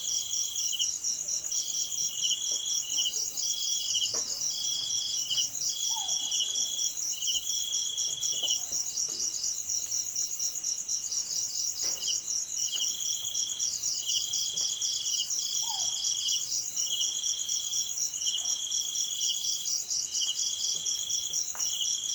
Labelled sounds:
Collared Scops Owl (Otus lettia)
- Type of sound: song